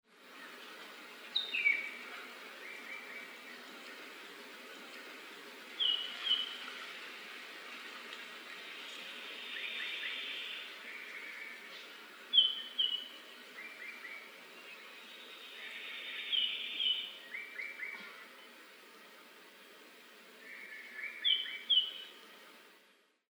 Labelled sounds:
Waller's Starling (Onychognathus walleri)
- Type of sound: call
- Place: Ndundulu, Udzungwa Mts, Iringa Region, Tanzania
- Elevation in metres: 1900
- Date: 2011-10-29 08:41